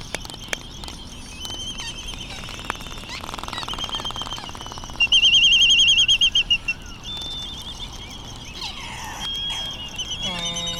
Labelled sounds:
Laysan Albatross (Phoebastria immutabilis)